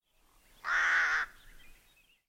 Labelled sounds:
Rook (Corvus frugilegus)
- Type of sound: flight call
- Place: Järveküla, Tarvastu Parish, Viljandi County, Estonia
- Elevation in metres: 50
- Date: 2017-07-09 07:00